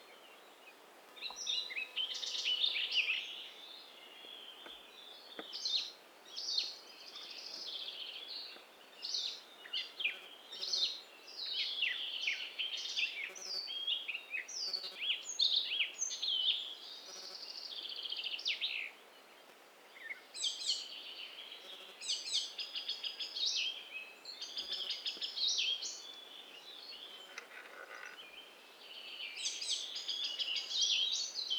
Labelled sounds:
Icterine Warbler (Hippolais icterina)
- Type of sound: song